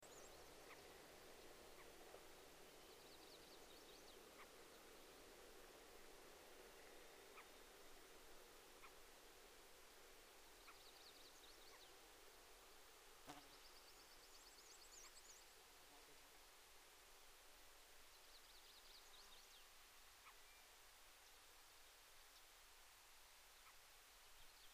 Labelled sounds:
Canada Jay (Perisoreus canadensis)
- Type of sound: call
- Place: Sax-Zim Bog, St. Louis Co., Minnesota, United States
- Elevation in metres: 400
- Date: 2021-06-19 11:07
- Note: quiet calls